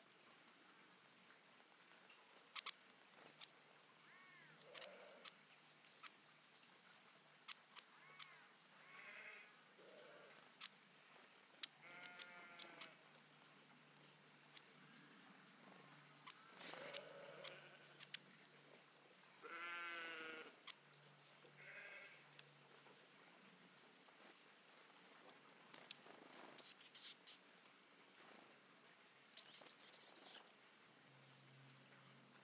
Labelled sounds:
Long-tailed Tit (Aegithalos caudatus)